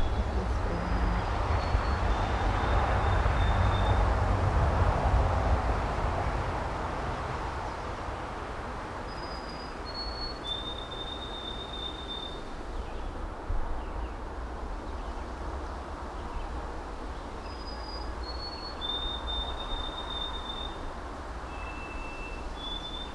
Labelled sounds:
White-throated Sparrow (Zonotrichia albicollis)
- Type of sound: song